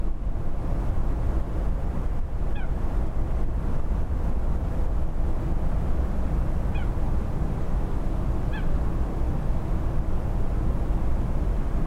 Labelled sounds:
Eurasian Coot (Fulica atra)
- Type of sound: flight call
- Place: Fléron, Liège, Wallonie, Belgium
- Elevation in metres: 200
- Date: 2022-02-09 04:01